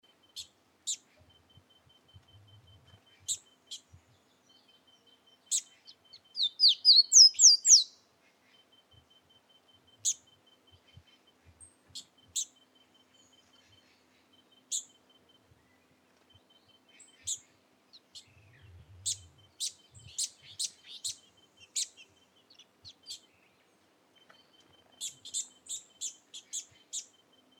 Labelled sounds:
Golden-crowned Warbler (Basileuterus culicivorus)
- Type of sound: alarm call, song
- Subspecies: hypoleucus
- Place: Córrego Cachoeira, Tapira, Minas Gerais, Brazil
- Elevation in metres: 1300
- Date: 2017-06-07 07:00